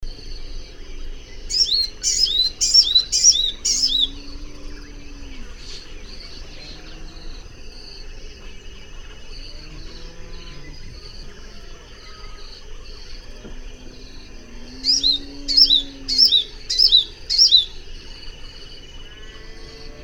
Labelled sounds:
Collared Sunbird (Hedydipna collaris)
- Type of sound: call
- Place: Rwakobo Lodge, Uganda
- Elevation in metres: 1300
- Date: 2020-03-01 07:00